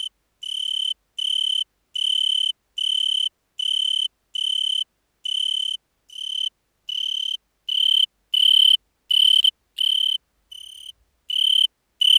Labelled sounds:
Tree Cricket (Oecanthus pellucens)
- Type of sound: calling song